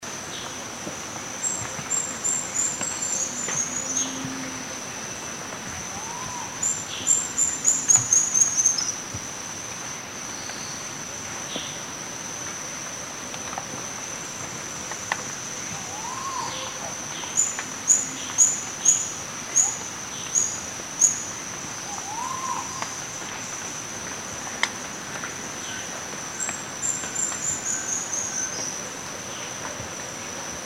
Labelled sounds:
Rufous Fantail (Rhipidura rufifrons)
- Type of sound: call, song
- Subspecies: russata
- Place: lower Baranaigasi Ridge, Makira, Solomon Islands
- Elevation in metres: 350
- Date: 2006-12-08 06:45
- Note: Not seen. Tape ref. A 26, 28-29, 32, 34